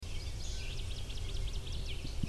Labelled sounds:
Northern Waterthrush (Parkesia noveboracensis)
- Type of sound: song
- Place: Wood Buffalo (near Fort McMurray), Division No. 16, Alberta, Canada
- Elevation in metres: 260
- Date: 2013-06-01 05:00